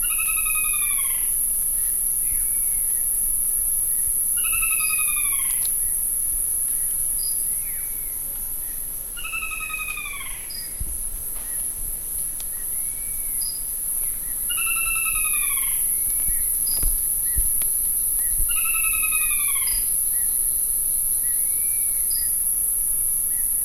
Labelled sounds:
Buff-throated Foliage-gleaner (Automolus ochrolaemus)
- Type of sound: song